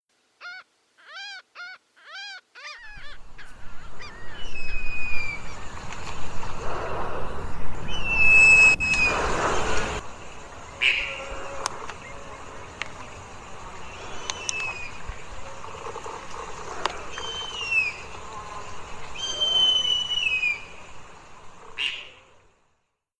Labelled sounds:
Harpy Eagle (Harpia harpyja)
- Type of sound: alarm call, call, song
- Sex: female, male
- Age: adult, juvenile, uncertain
- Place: Itacaiú, Britânia, Goiás, Brazil
- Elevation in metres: 260
- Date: 1985-08-15 09:00